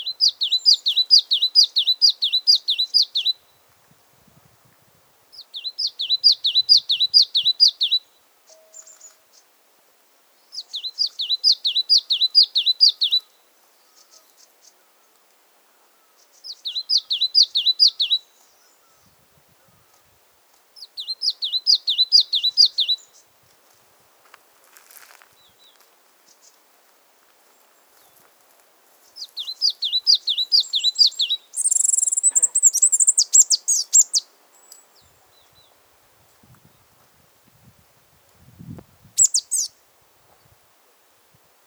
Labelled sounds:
Coal Tit (Periparus ater)
- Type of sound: song